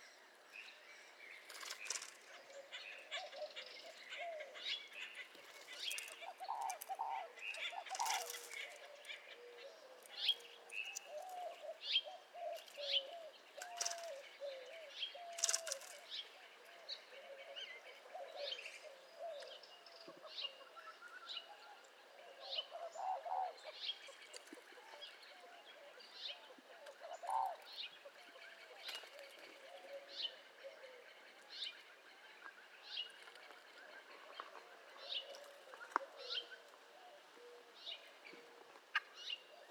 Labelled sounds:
Inca Dove (Columbina inca)